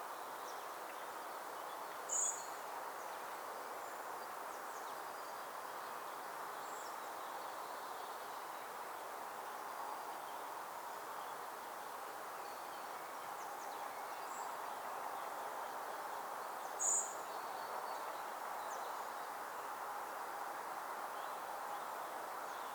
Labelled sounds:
Common Blackbird (Turdus merula)
- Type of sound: call